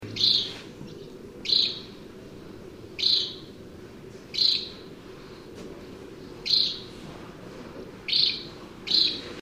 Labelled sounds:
Common House Martin (Delichon urbicum)
- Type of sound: begging call, call
- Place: Bellaguarda, Les Garrigues, Catalunya, Spain
- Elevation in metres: 650
- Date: 2016-08-23 20:52
- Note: SAme colony as XC330645, XC337360, XC337361